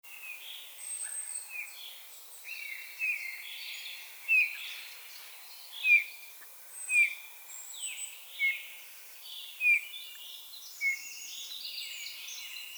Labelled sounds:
Eurasian Bullfinch (Pyrrhula pyrrhula)
- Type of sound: call, song
- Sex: female, male
- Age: adult
- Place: Flachtenbergmoor, near Gut Kerschlach, Weilheim-Schongau, Oberbayern, Bayern, Germany
- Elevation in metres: 700
- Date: 2020-03-29 07:41